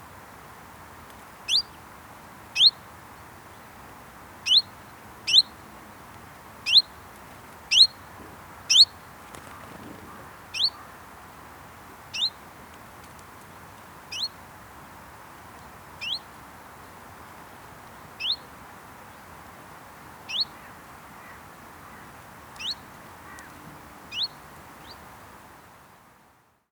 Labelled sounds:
Common Chiffchaff (Phylloscopus collybita)
- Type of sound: call
- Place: Gemeinde Schlins (near Schlins), Feldkirch, Vorarlberg, Austria
- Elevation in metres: 500
- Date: 2022-10-02 14:00
- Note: unattended recording, 3 Chiffchaffs in a small shrub (Rosa canina) along a creek, feeding on insects for several minutes, recorder on the ground beneath the shrub